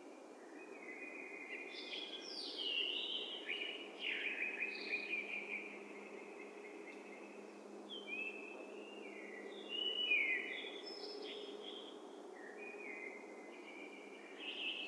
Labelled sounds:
Chinese Blackbird (Turdus mandarinus)
- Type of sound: dawn song